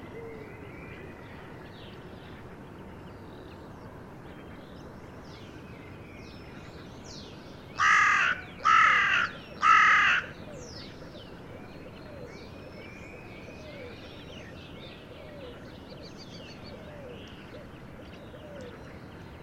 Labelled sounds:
Carrion Crow (Corvus corone)
- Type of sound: call